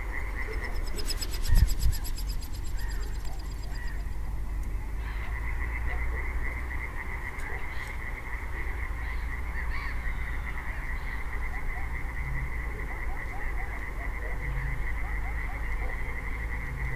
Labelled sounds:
Eurasian Bittern (Botaurus stellaris)
- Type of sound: song